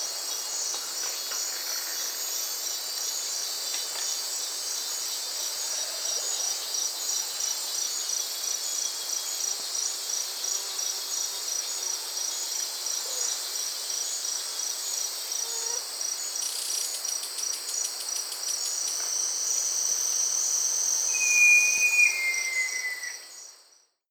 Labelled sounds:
Great Jacamar (Jacamerops aureus)
- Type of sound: song